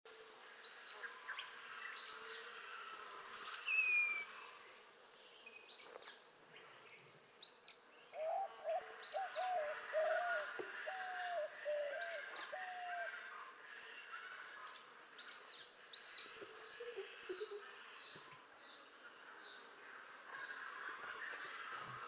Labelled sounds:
Northern Beardless Tyrannulet (Camptostoma imberbe)
- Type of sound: call, interaction calls
- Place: Cañón Cieneguilla, Alamos, Sonora, MX, Mexico
- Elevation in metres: 400
- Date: 2018-05-14 07:42
- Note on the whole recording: not seen in first section; sounds right except call after 0:03 not one I know, lower pitched; typical song overlapping annotation supports overall ID as with calls from 10 minutes later after 0:33